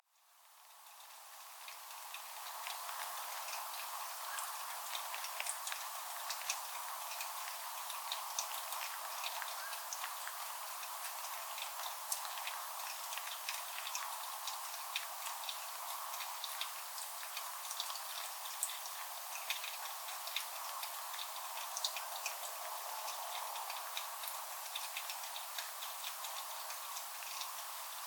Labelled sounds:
Black-crowned Night Heron (Nycticorax nycticorax)
- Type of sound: nocturnal flight call
- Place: Vakantiecentrum De Halm (near Maarn), Utrechtse Heuvelrug, Utrecht, Netherlands
- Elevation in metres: 10
- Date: 2024-04-07 02:14